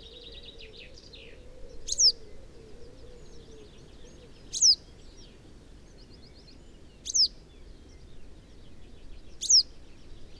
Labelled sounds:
Western Yellow Wagtail (Motacilla flava)
- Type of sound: call